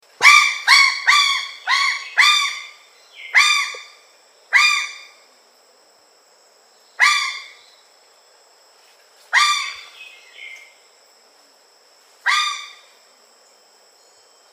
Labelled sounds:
Grey Crow (Corvus tristis)
- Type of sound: call
- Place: Batanta Island, Indonesia
- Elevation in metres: 40
- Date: 2009-08-04